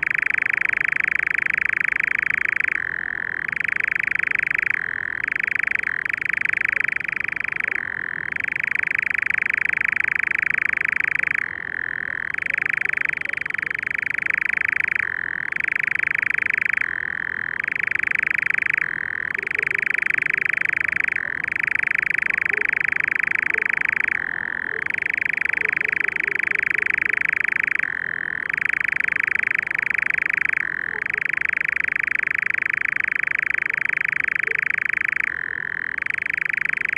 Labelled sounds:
European Nightjar (Caprimulgus europaeus)
- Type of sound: song